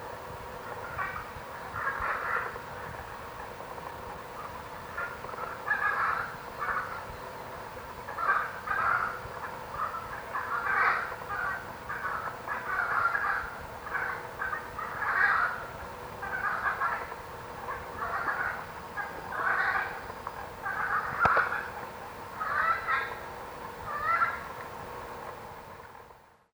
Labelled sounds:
Blue-and-yellow Macaw (Ara ararauna)
- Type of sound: call
- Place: Fazenda das Araras, Ruta Transpantaneira, Pocone, Mato Grosso, Brazil
- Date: 1993-01-20
- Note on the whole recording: Some birds. Perched in Mauritia palms. 99%